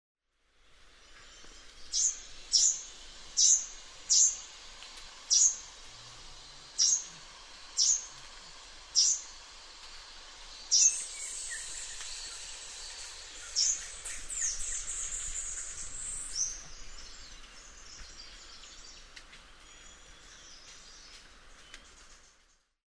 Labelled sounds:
Nelicourvi Weaver (Ploceus nelicourvi)
- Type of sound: call, song
- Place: Andasibe-Mantadia National Park, Toamasina, Madagascar
- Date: 2012-10-24 09:00